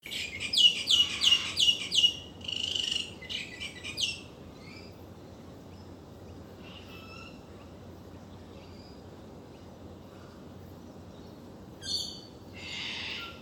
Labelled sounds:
Common Myna (Acridotheres tristis)
- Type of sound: song
- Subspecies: tristis
- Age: adult
- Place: Royal Botanic Garden Sydney (near Sydney), Council of the City of Sydney, New South Wales, Australia
- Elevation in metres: 10
- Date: 2023-03-15 18:17
- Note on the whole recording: singing on dusk